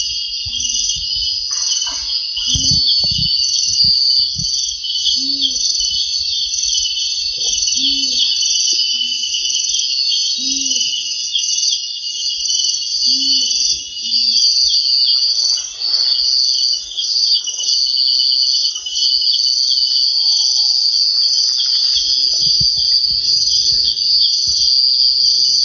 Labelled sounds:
Rufous Fishing Owl (Scotopelia ussheri)
- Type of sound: call